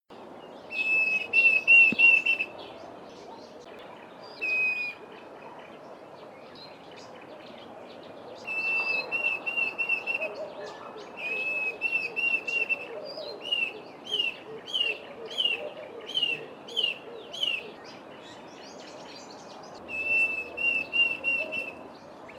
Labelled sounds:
Diederik Cuckoo (Chrysococcyx caprius)
- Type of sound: song
- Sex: male, uncertain
- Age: adult
- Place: Makana Local Municipality (near Grahamstown), Western District, Eastern Cape, South Africa
- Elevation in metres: 600
- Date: 2020-02-25 05:00
- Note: Bird singing from a large tree in a suburban garden where there were Southern Masked Weavers nesting in mid summer